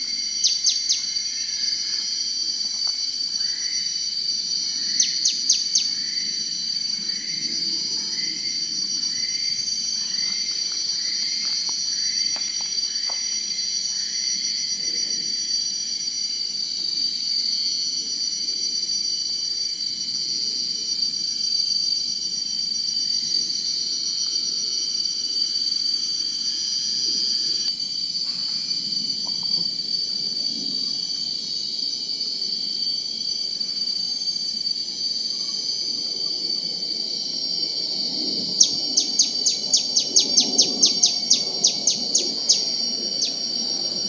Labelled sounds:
Purple-naped Sunbird (Kurochkinegramma hypogrammicum)
- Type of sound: call
- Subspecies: nuchale
- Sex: male
- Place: Johor, Panti Forest Reserve, Malaysia
- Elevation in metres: 30
- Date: 2019-10-10 10:00